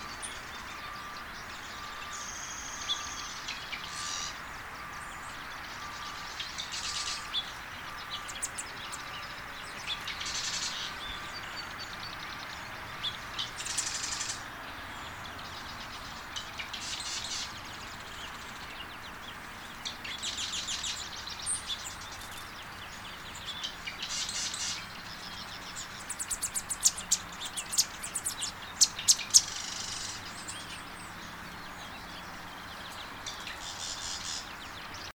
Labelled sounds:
American Yellow Warbler (Setophaga aestiva)